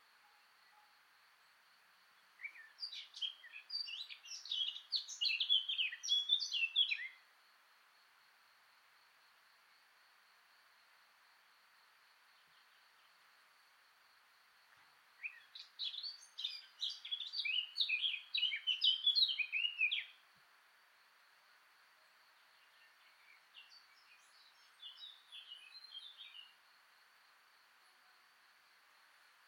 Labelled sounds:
Eurasian Blackcap (Sylvia atricapilla)
- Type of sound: song